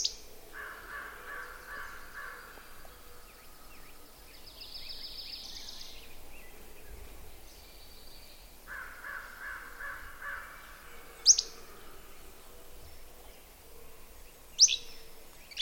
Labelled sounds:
Hammond's Flycatcher (Empidonax hammondii)
- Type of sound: song